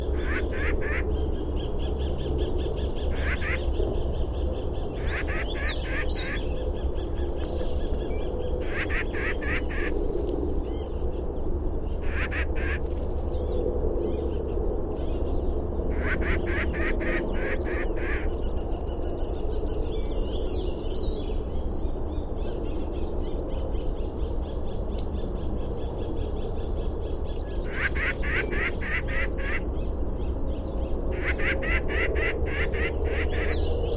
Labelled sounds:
Yellow-billed Cacique (Amblycercus holosericeus)
- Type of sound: call, flight call
- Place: Minatitlán, Minatitlán, Veracruz, Mexico
- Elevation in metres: 30
- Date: 2016-02-26 09:00